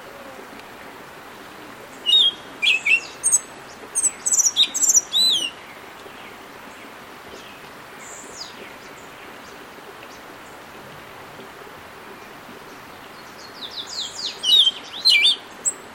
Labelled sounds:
Pale-eyed Thrush (Turdus leucops)
- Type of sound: song